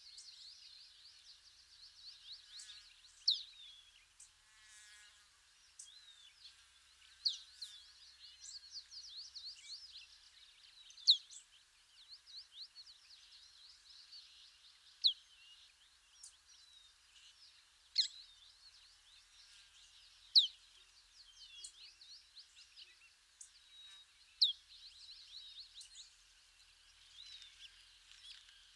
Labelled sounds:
Cinnamon-rumped Seedeater (Sporophila torqueola)